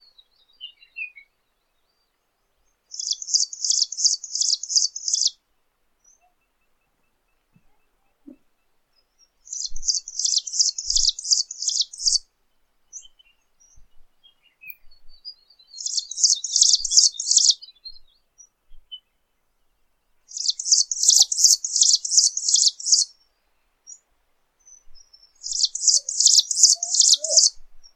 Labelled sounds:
Himalayan Prinia (Prinia crinigera)
- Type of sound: call, song
- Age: adult
- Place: Rudraprayag (near Agastmuni), Garhwal Division, Uttarakhand, India
- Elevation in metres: 900
- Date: 2023-02-17 10:30